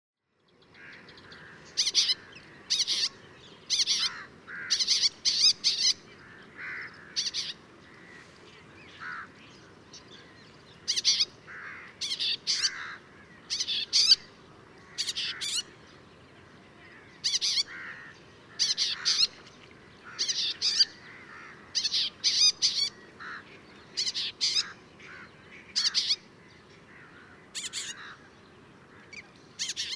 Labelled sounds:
Bay-backed Shrike (Lanius vittatus)
- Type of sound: call
- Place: Keoladeo National Park, Bharatpur, Rajasthan, India
- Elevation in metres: 170
- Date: 2019-02-19 09:00